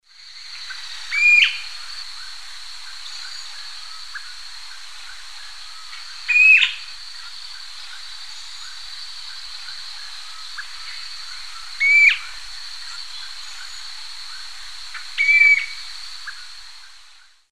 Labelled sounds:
Narrow-billed Woodcreeper (Lepidocolaptes angustirostris)
- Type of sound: song
- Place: PN Mburucuya, Corrientes, Argentina
- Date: 1989-09-09